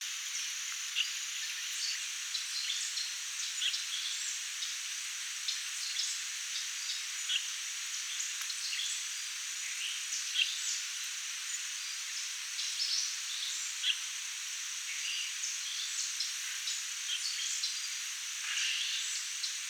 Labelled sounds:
Olive-backed Euphonia (Euphonia gouldi)
- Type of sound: song
- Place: Camino a Ej. Armando Zebadea, Chiapas, Mexico
- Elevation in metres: 950
- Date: 2017-10-29 14:40